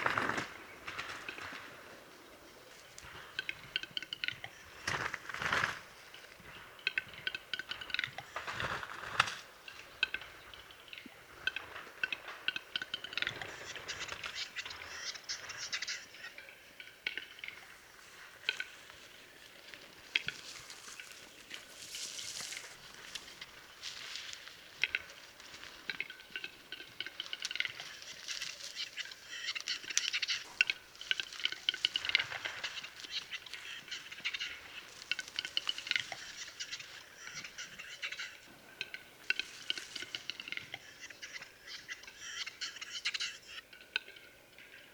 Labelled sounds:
Western Capercaillie (Tetrao urogallus)
- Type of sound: song